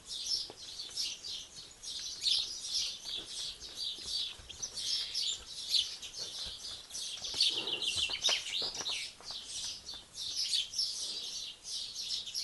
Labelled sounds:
House Sparrow (Passer domesticus)